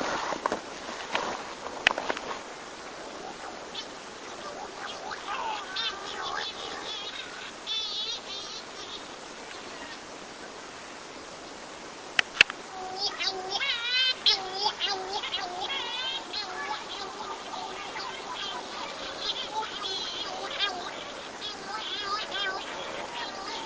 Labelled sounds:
Cory's Shearwater (Calonectris borealis)
- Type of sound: song